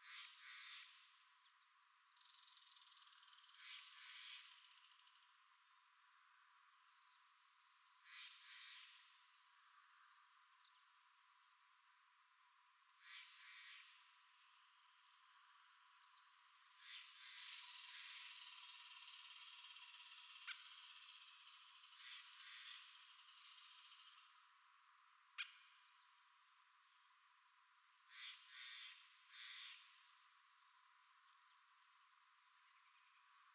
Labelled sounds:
Cooper's Hawk (Accipiter cooperii)